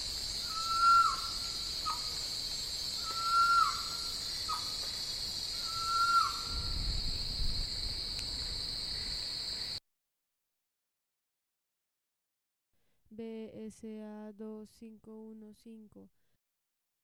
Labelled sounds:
Pavonine Quetzal (Pharomachrus pavoninus)